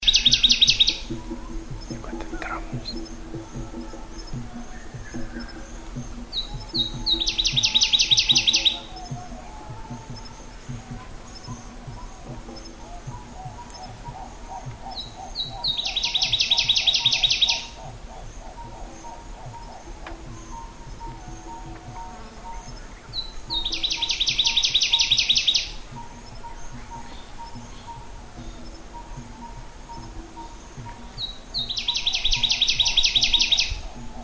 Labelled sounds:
Barratt's Warbler (Bradypterus barratti)
- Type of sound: call
- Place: Mutare, Manicaland Province, Zimbabwe
- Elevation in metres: 1600
- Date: 2016-01-24 06:00